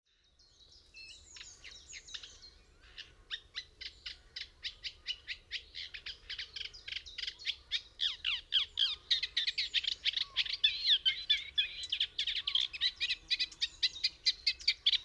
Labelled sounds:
Eurasian Reed Warbler (Acrocephalus scirpaceus)
- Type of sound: song
- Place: Hallands Väderö, Sweden
- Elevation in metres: 20
- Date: 2020-06-18 07:30
- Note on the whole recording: Song of migrant (?) from a small stand of low birches Betula sp, bordered by meadows and thick woods